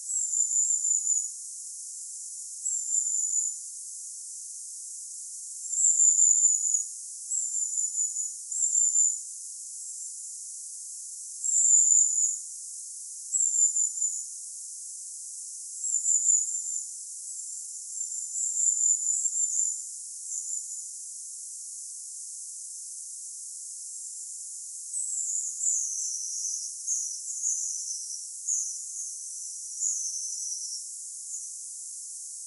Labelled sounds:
Long-tailed Tit (Aegithalos caudatus)
- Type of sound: call